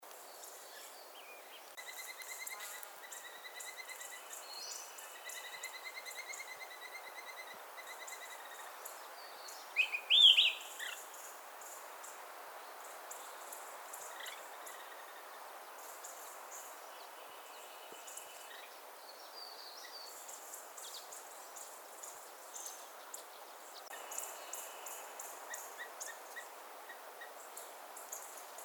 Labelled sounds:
Olive-sided Flycatcher (Contopus cooperi)
- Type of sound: call
- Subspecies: majorinus
- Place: La Corona Arriba, Sierra San Pedro Martir, Baja California, Mexico
- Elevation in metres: 2400
- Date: 2006-05-09
- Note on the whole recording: excited interaction of a pair, different pair from interactions taped earlier